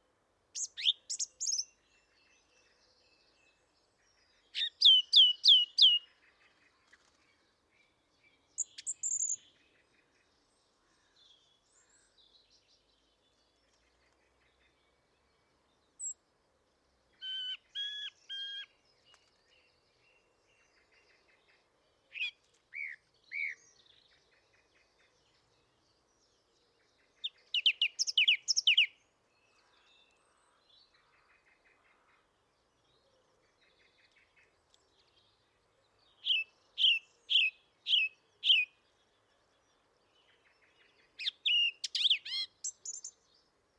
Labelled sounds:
Song Thrush (Turdus philomelos)